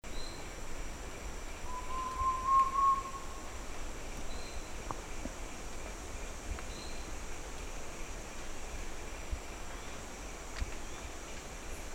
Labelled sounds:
Tapajos Antpitta (Myrmothera subcanescens)
- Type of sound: song
- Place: Itaituba, Para, Brazil
- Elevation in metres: 70
- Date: 2013-10-03 10:30